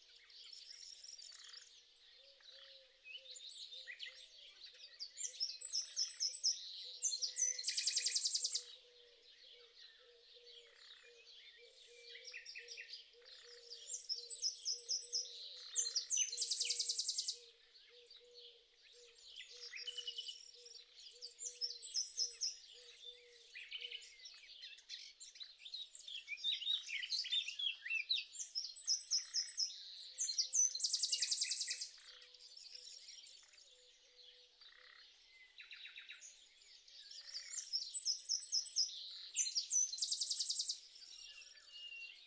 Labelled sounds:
Common Blackbird (Turdus merula)